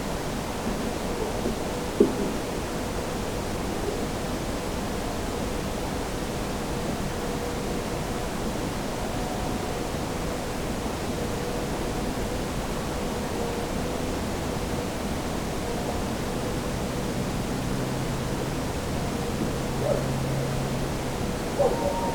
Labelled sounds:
Ural Owl (Strix uralensis)
- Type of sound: song